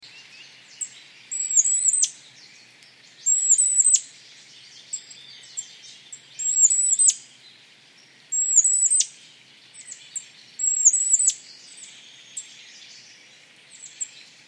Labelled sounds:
Tufted Titmouse (Baeolophus bicolor)
- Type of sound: call, song
- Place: Elkins Park, PA, United States
- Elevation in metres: 60
- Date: 2012-03-12 07:30
- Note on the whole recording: pair, difficult to say if this is a song or call